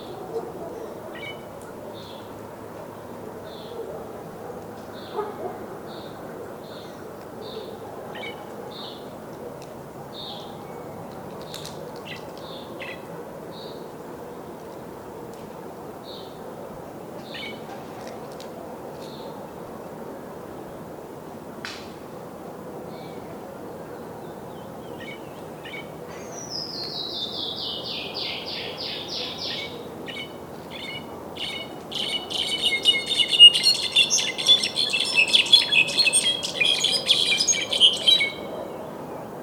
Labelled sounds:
Brown-backed Solitaire (Myadestes occidentalis)
- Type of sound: song